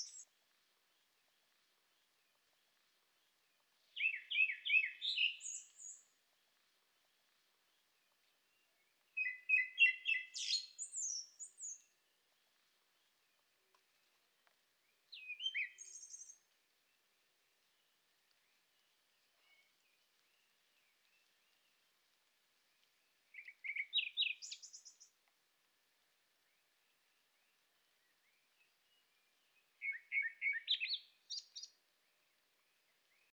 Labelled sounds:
Japanese Thrush (Turdus cardis)
- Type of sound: song